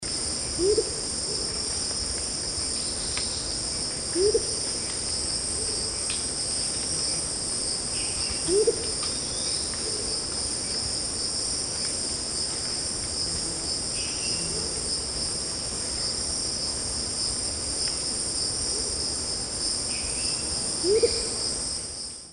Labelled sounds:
Amazonian Motmot (Momotus momota)
- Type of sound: song
- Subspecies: simplex
- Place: Cristalino Jungle Lodge, MT, Brazil
- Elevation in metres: 250
- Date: 1997-09-02 15:57